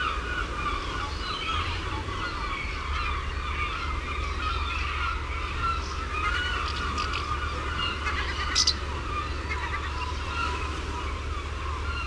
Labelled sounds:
Common House Martin (Delichon urbicum)